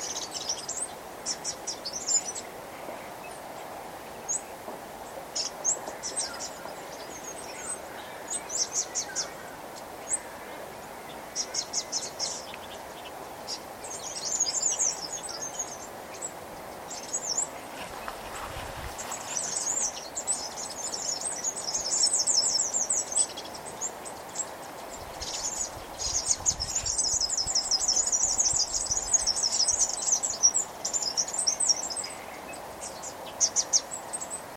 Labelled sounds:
Southern Double-collared Sunbird (Cinnyris chalybeus)
- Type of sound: song